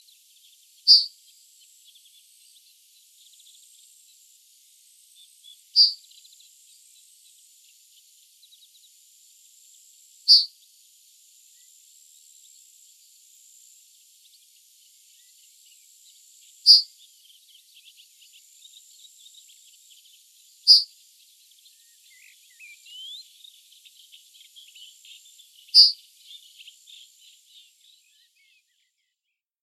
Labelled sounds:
Yellowhammer (Emberiza citrinella)
- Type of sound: call
- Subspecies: citrinella
- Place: Kerzers FR, Switzerland
- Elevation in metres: 440
- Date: 2014-06-28 19:00